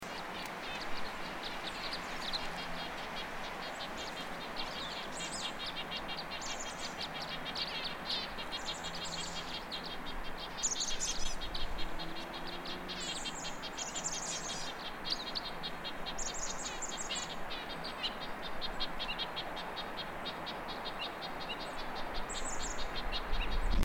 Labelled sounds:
Red-breasted Nuthatch (Sitta canadensis)
- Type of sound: Recorded on a Marantz PMD661 recorder using a Sennheiser ME66 microphone. playback-used:no